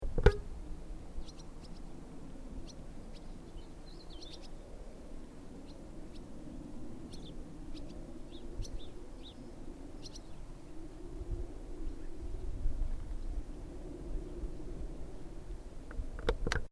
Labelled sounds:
Barn Swallow (Hirundo rustica)
- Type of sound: call, flight call
- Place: Great Britain (near Pickworth), Rutland, England, United Kingdom
- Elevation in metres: 90
- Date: 2019-07-08 15:30
- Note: Calls from birds gathering on wires